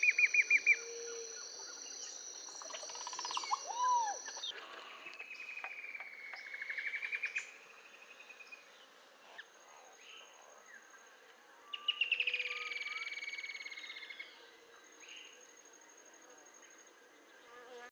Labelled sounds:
Straight-billed Woodcreeper (Dendroplex picus)
- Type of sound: song